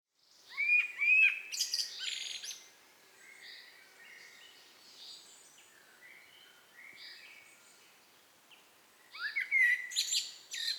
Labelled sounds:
Common Blackbird (Turdus merula)
- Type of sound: song
- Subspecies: aterrimus
- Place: Naharkhoran trail, Gorgan, Golestan Province, Iran
- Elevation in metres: 650
- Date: 2022-04-27 13:30